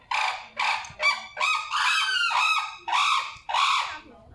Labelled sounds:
Sarus Crane (Antigone antigone)
- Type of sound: song
- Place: Tambon Sakae Phrong, Amphoe Mueang Buri Ram, Chang Wat Buri Ram, Thailand
- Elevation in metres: 170
- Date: 2020-12-01 16:00